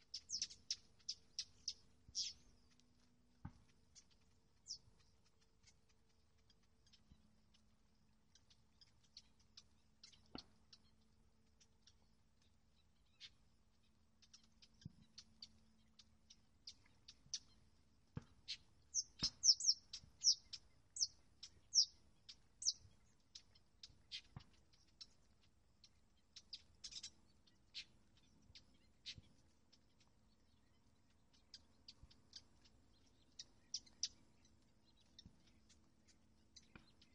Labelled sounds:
Black-headed Weaver (Ploceus melanocephalus)